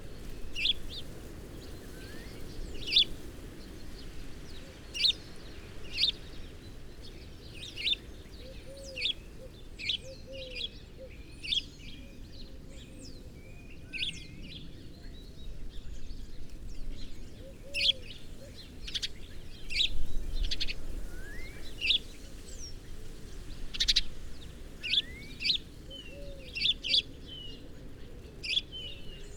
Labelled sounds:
Eurasian Tree Sparrow (Passer montanus)
- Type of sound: call